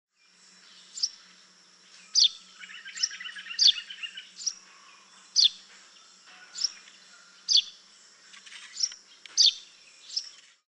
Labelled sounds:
Eurasian Tree Sparrow (Passer montanus)
- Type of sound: song
- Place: Rainforest Discovery Center, Sepilok, Sabah, Borneo, Malaysia
- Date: 2017-02-11 08:30